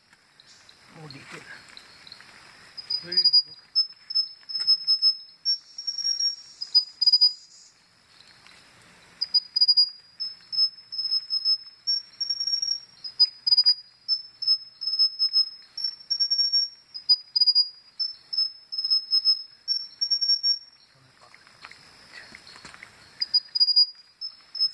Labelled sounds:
Spotted Elachura (Elachura formosa)
- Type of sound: song